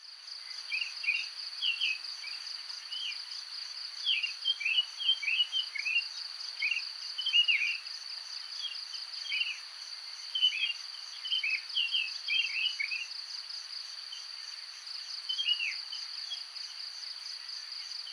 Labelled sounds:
Sooty-headed Bulbul (Pycnonotus aurigaster)
- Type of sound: song
- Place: Phachalern Farm (Mekong), Sangthong, Vientiane Prefecture, Laos
- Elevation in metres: 180
- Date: 2022-03-28 06:15
- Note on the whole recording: Singing in rank riverside vegetation shortly after dawn